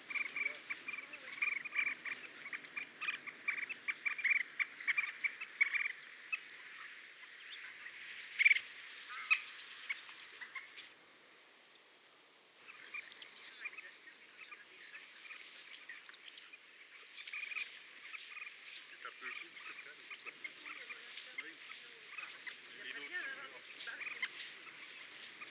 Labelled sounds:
Pallas's Sandgrouse (Syrrhaptes paradoxus)
- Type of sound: flight call
- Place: Zavkhan, Uvs, Mongolia
- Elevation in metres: 1100
- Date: 2022-09-06 07:30